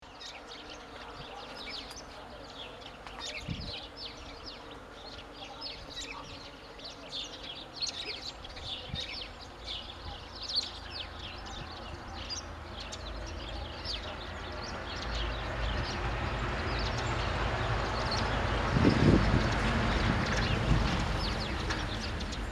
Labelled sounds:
Eurasian Tree Sparrow (Passer montanus)
- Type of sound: call, song
- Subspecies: montanus
- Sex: male
- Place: Toky, Pidvolochys'kyi district, Ternopil's'ka oblast, Ukraine
- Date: 2018-04-04 18:08